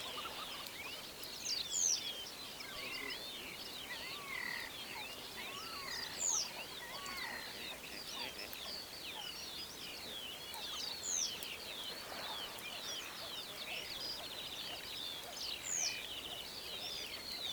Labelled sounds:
Western Yellow Wagtail (Motacilla flava)